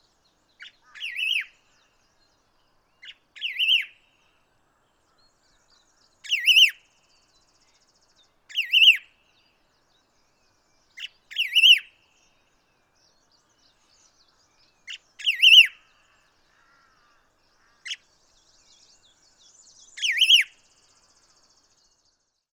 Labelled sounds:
Variegated Laughingthrush (Trochalopteron variegatum)